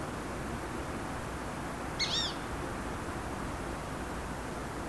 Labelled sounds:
Fulvous Whistling Duck (Dendrocygna bicolor)
- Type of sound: nocturnal flight call
- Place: IJsselstein, IJsselstein, Utrecht, Netherlands
- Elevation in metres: 0
- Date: 2020-11-09 18:20
- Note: Must be an escape